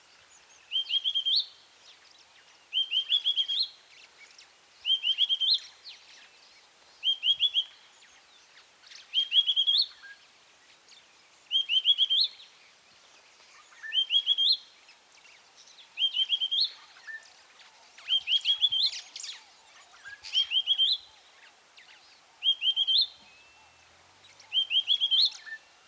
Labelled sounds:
White-browed Scrub Robin (Cercotrichas leucophrys)
- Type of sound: song
- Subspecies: leucoptera
- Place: Elephant Bedroom Camp, Samburu National Reserve, Samburu County, Kenya
- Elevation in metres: 850
- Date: 2022-03-01 07:34
- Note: Bird singing in riverine bush. Recording amplified and high pass filter applied